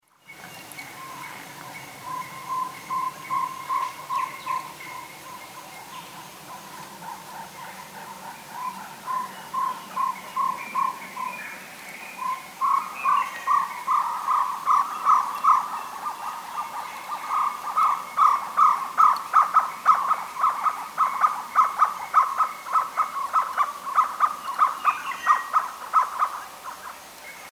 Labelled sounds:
Jungle Owlet (Glaucidium radiatum)
- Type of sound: call
- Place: Tanasa, Thane, Maharashtra, India
- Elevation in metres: 90
- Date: 2017-03-05 06:00
- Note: Bird was calling at the dawn from Teak tree